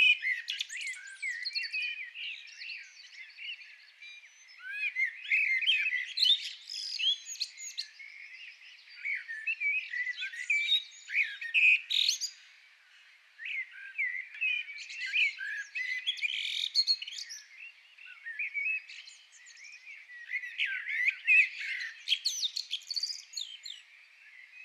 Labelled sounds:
Common Blackbird (Turdus merula)